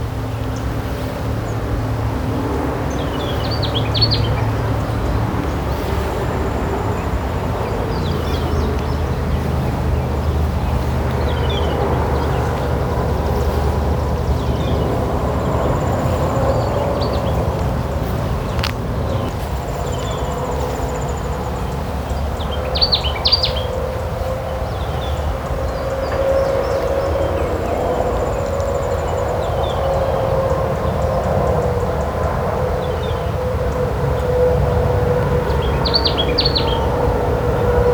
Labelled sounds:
Connecticut Warbler (Oporornis agilis)
- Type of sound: song
- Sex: male
- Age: adult
- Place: Lake Benton, Lincoln County, Minnesota, United States
- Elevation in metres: 600
- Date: 2020-05-28 08:30
- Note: deciduous woodland with dense underbrush singing along slope with gently running water. 2 individuals heard, one close and the other about 50 meters away (heard at about 0:16 seconds). female observed at a separate part of the park